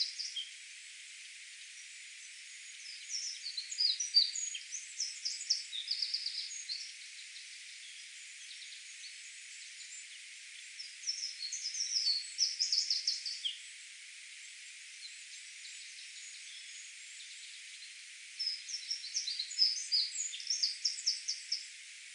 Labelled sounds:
Eurasian Wren (Troglodytes troglodytes)
- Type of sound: song